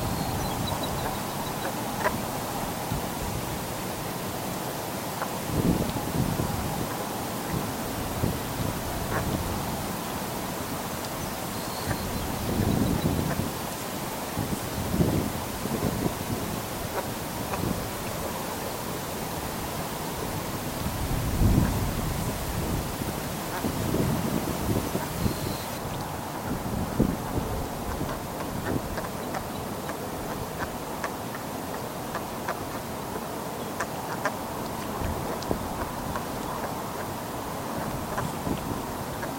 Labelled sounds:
Brant Goose (Branta bernicla)